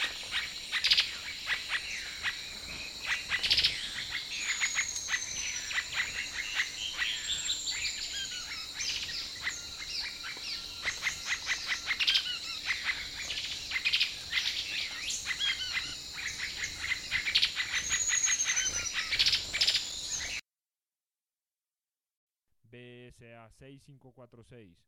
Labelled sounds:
Cinereous Antshrike (Thamnomanes caesius)